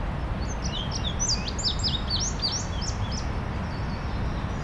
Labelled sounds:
Indigo Bunting (Passerina cyanea)
- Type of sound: song
- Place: East Fork Lake SP, Clermont County, Ohio, United States
- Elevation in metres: 220
- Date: 2018-05-03 11:45